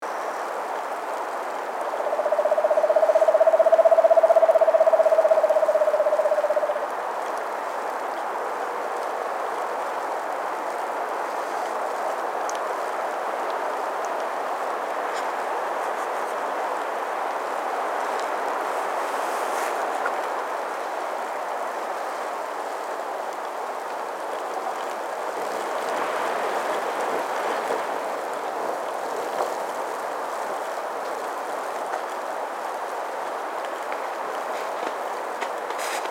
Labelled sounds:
Eastern Screech Owl (Megascops asio)
- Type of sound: call
- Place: Powderhorn Park, Minneapolis, Hennepin, Minnesota, United States
- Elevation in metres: 260
- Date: 2013-04-11 23:00
- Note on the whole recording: Seemed to be calling from about 10m directly above me in a spruce tree on a wooded hillside in an urban park. Quite windy (particularly at the beginning of the recording) with snow falling. Overcast and relatively bright (from city lights reflected back by clouds) despite the late hour. Filtered noise below 500Hz. Removed about 4s of noise from the recordist from the interval between call 4 and 5. Falling snow can be heard hitting the microphone. Recorded with Olympus LS-10S and Sennheiser ME66